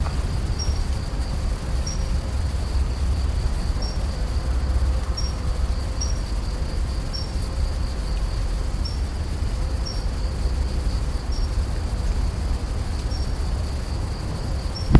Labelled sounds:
Pale-legged Leaf Warbler (Phylloscopus tenellipes)
- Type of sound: call
- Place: Hong Kong, China
- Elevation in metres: 200
- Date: 2020-10-24 08:00